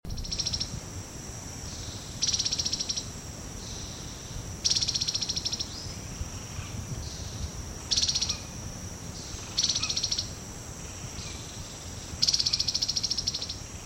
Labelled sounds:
Grey-bellied Antbird (Ammonastes pelzelni)
- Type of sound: rattles
- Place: San Carlos del Rio Negro, Amazonas, Venezuela
- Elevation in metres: 119
- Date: 1985-09-11 16:20
- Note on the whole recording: Nearest bird is a female; white sand forest